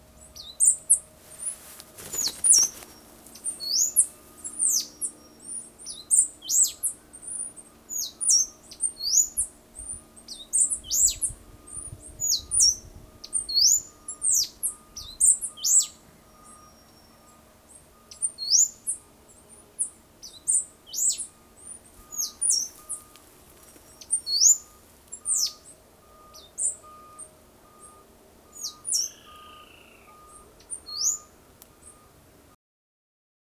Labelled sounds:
Grey-browed Brushfinch (Arremon assimilis)